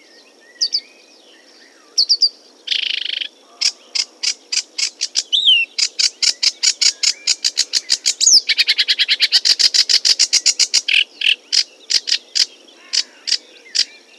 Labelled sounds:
Sedge Warbler (Acrocephalus schoenobaenus)
- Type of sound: song